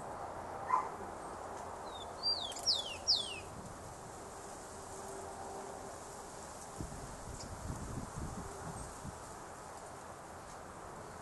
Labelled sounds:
Rufous-collared Sparrow (Zonotrichia capensis)
- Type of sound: song